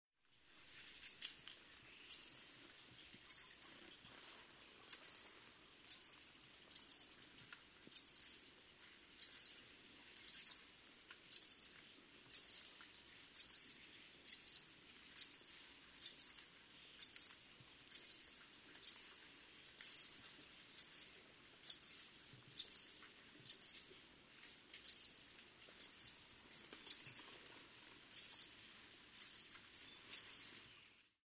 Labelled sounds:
Mountain Wren (Troglodytes solstitialis)
- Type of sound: call
- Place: Chamicero del Perijá Proaves Reserve, Cesar, Colombia
- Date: 2021-11-11 16:00